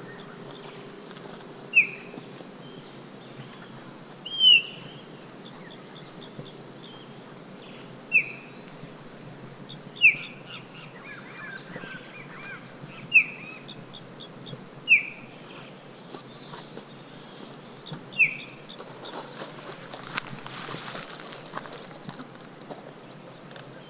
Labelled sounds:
Chopi Blackbird (Gnorimopsar chopi)
- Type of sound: call